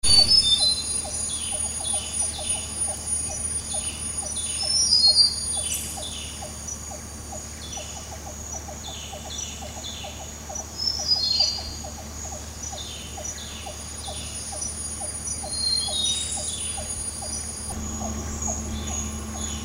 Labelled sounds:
Bornean Blue Flycatcher (Cyornis superbus)
- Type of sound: song
- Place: Borneo Rainforest Lodge, Danum Valley, Sabah, Borneo, Malaysia
- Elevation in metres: 270
- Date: 2009-08-10